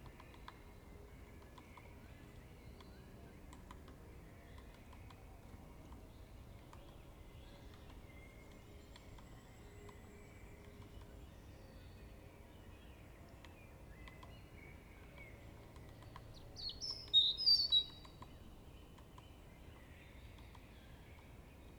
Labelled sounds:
European Robin (Erithacus rubecula)
- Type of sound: song